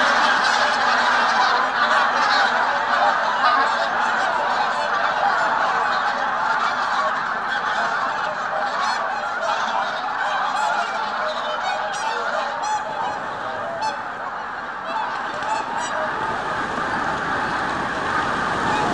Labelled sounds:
Tundra Bean Goose (Anser serrirostris)